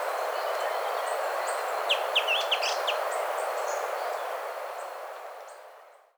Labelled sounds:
Black-and-white Becard (Pachyramphus albogriseus)
- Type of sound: call
- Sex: female
- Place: Mindo Cordillera San Lorenzo, Ecuador
- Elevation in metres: 1500
- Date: 2023-01-07 09:30